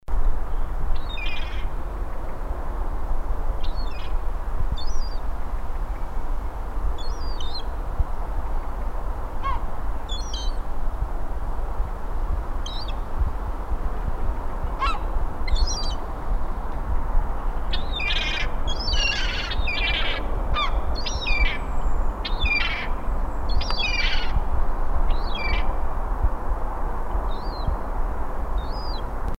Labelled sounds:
European Herring Gull (Larus argentatus)
- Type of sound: flight call
- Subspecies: argentatus
- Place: Withdean Park, Brighton [UK], United Kingdom
- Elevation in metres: 50
- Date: 2010-08-13 08:00